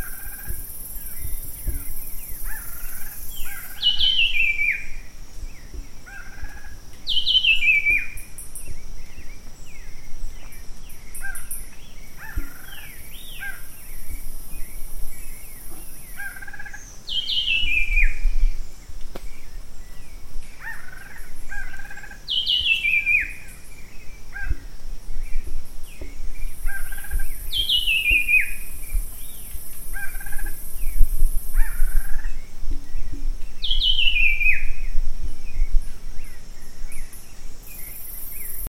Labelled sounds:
White-breasted Wood Wren (Henicorhina leucosticta)
- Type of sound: song